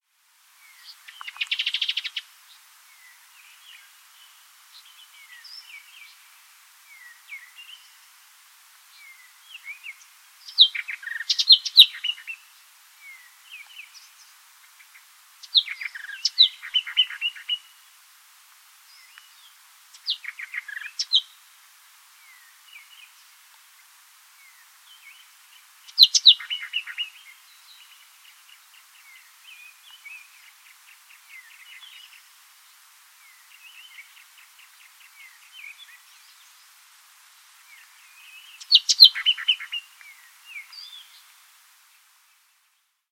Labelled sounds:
Layard's Warbler (Curruca layardi)
- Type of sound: alarm call, song
- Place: Willowmore, Western District, Eastern Cape, South Africa
- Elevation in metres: 1000
- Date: 2017-09-15 06:48
- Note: First note alarm call, followed by song